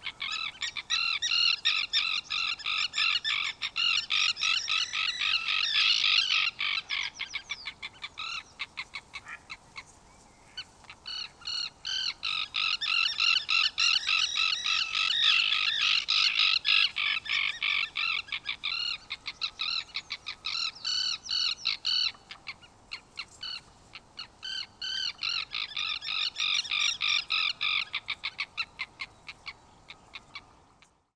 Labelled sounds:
Common Tern (Sterna hirundo)
- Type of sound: call